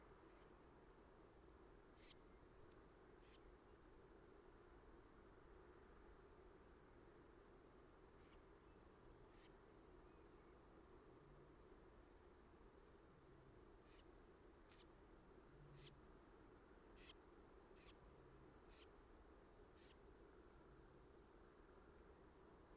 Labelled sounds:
Common Snipe (Gallinago gallinago)
- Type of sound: nocturnal flight call
- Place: Grenen, Skagen, Frederikshavn Municipality, North Denmark Region, Denmark
- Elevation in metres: 0
- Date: 2022-04-25 21:45